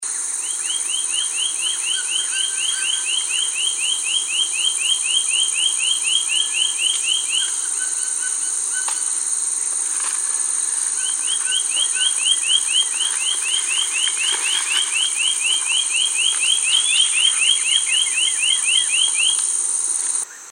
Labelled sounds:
Grey-chested Greenlet (Hylophilus semicinereus)
- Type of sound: song
- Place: Parque Nacional da Amazônia, Brazil
- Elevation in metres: 90
- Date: 2000-09-03 16:48
- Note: Beside Rodovia Transamazônica, 3 km e of Uruá - terra firme forest edge